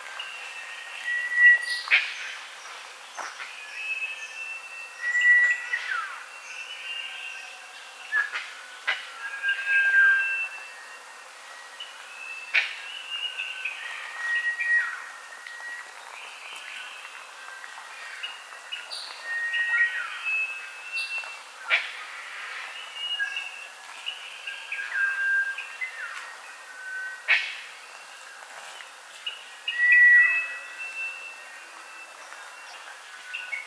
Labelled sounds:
Brown Illadopsis (Illadopsis fulvescens)
- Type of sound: song